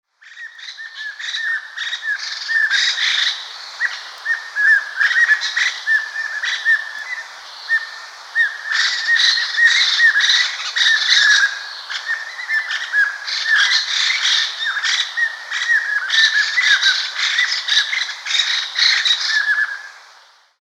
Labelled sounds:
Lesser Necklaced Laughingthrush (Garrulax monileger)
- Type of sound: call
- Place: Kaeng Krachan National Park, Thailand
- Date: 2003-07-31
- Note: flock scolding calls